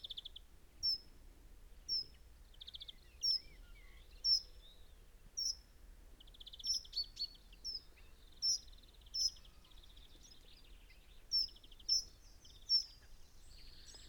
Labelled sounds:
Dunnock (Prunella modularis)
- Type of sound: call
- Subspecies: occidentalis
- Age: adult
- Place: Ryedale District (near West Heslerton), North Yorkshire, England, United Kingdom
- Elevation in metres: 170
- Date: 2021-05-30 06:55